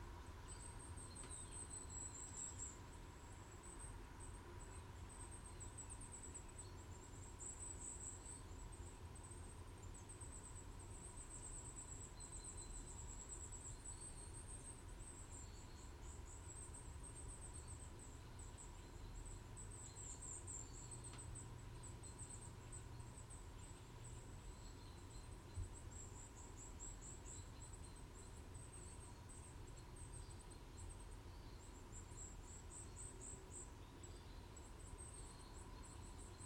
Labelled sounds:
Goldcrest (Regulus regulus)
- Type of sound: call